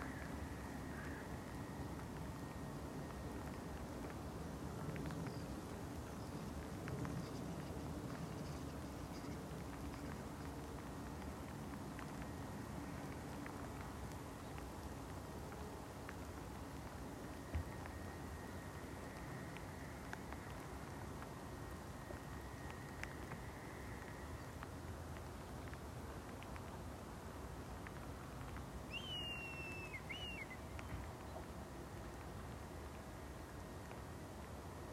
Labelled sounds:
Red Kite (Milvus milvus)